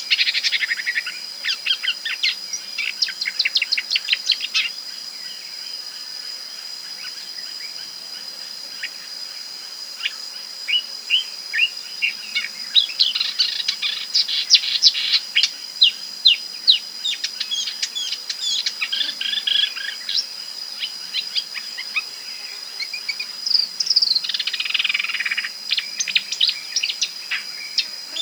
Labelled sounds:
Marsh Warbler (Acrocephalus palustris)
- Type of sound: song